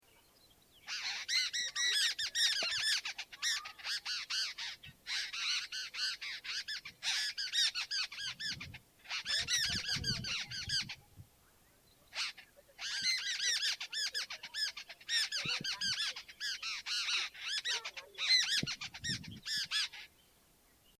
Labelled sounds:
Jungle Babbler (Argya striata)
- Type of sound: call
- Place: Bhimashankar, Pune, Maharashtra, India
- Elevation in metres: 950
- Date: 2011-01-09 08:27